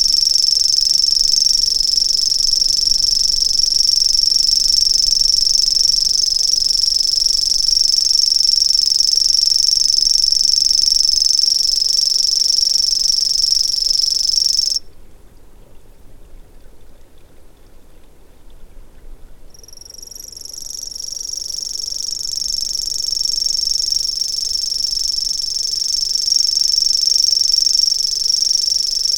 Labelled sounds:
Common Grasshopper Warbler (Locustella naevia)
- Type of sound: song